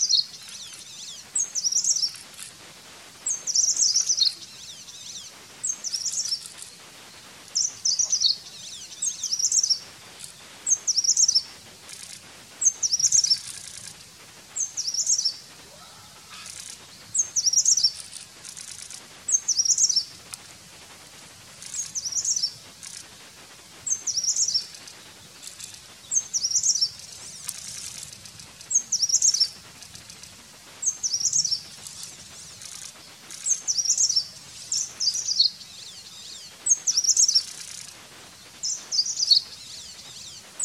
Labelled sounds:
Grey-sided Bush Warbler (Cettia brunnifrons)
- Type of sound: song